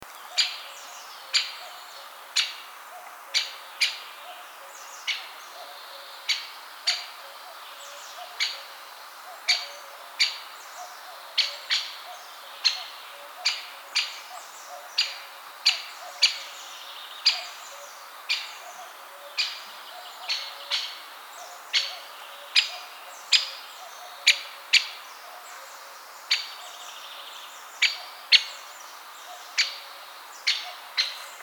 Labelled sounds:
Great Spotted Woodpecker (Dendrocopos major)
- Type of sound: call
- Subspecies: brevirostris
- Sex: female
- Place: Terelj, Erdene, Töv, Mongolia
- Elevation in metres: 1500
- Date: 2017-06-09 07:40